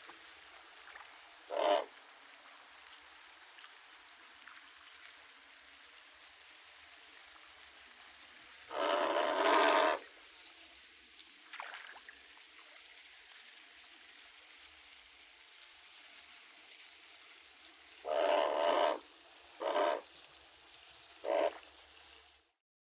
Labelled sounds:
Great Blue Heron (Ardea herodias)